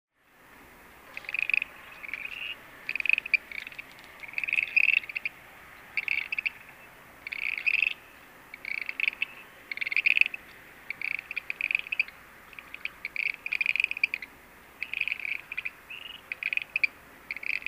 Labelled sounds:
Clark's Grebe (Aechmophorus clarkii)
- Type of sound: call
- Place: Bill Williams Rv, NWR, HQ and Delta, La Paz County, Arizona, United States
- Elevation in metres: 140
- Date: 2018-01-17 09:47
- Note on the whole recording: pair, song?